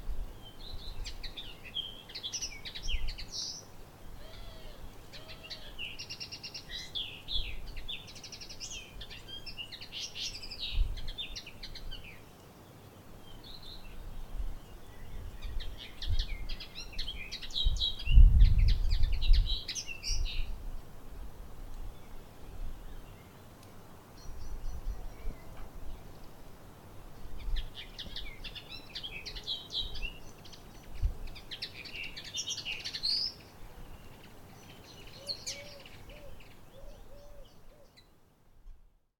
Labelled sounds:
Common Linnet (Linaria cannabina)
- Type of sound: song